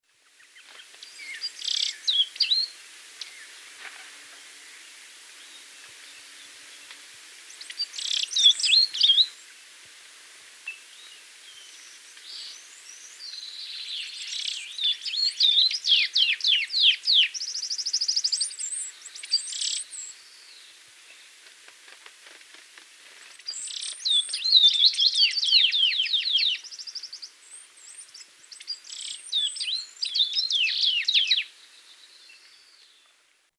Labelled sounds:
Slaty Brushfinch (Atlapetes schistaceus)
- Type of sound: duet
- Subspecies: schistaceus
- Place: Sucumbíos: 3 km E of Santa Bárbara, Ecuador
- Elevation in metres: 2650